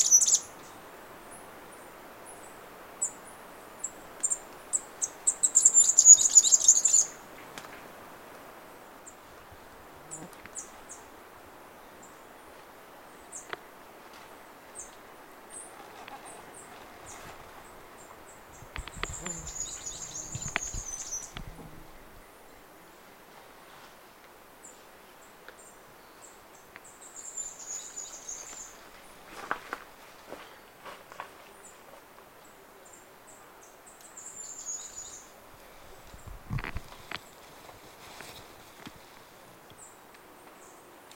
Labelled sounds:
Masked Flowerpiercer (Diglossa cyanea)
- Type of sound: song